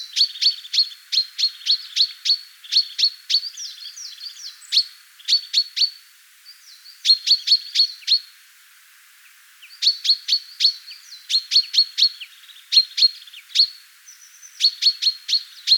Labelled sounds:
Common Chaffinch (Fringilla coelebs)
- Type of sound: alarm call
- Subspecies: coelebs
- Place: Lieberoser Heide, Germany
- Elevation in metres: 60
- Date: 2015-04-02 18:46
- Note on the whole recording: alarm call series in reaction to playback of pygmy owl calls